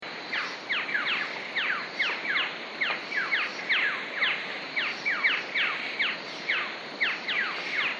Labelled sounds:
Plain Antvireo (Dysithamnus mentalis)
- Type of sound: call
- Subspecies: tavarae
- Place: Serranía Pilón, Pilón Lajas Biosphere Reserve, Beni, Bolivia
- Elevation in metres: 350
- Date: 1998-02-10 11:47
- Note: Several birds. At 1000 m. LNS #88057